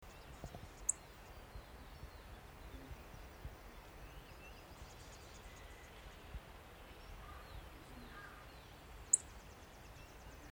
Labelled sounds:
Little Bunting (Emberiza pusilla)
- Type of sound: call
- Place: Wanglang Nature Reserve, Sichuan, China
- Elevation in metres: 2586
- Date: 2010-05-13 9:30